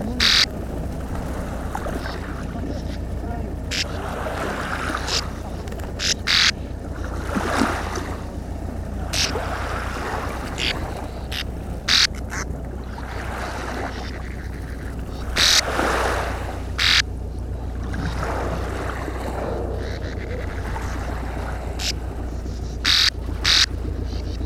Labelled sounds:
Sand Martin (Riparia riparia)